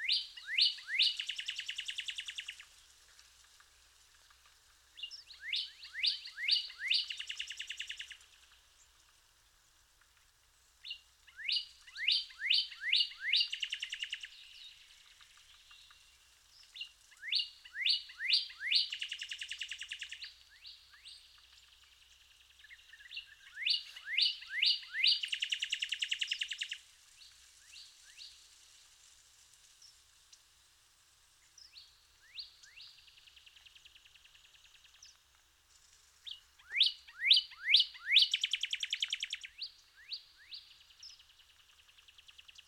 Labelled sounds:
Northern Cardinal (Cardinalis cardinalis)
- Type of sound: song